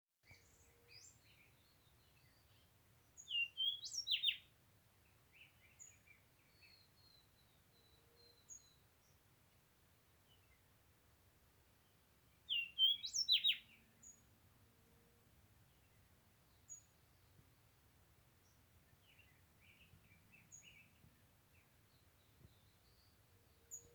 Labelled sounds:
Happy Wren (Pheugopedius felix)
- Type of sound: song
- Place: Estacion biologica de Chamela, Jalisco, Mexico
- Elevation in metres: 60
- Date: 2019-05-04 09:00
- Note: 1 individual moving and singing in the bush. Recorded with Samsung A7, original in wav format, not modified